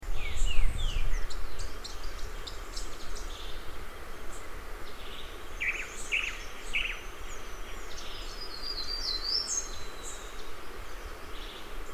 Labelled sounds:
Mottle-cheeked Tyrannulet (Phylloscartes ventralis)
- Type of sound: song
- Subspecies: ventralis
- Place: Forestal Belga (Cruce Caballero), San Pedro, Misiones, Argentina
- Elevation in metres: 420
- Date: 2019-10-11 10:00
- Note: BLL514-03 "AVES ARGENTINAS/AOP Inventario Fauna"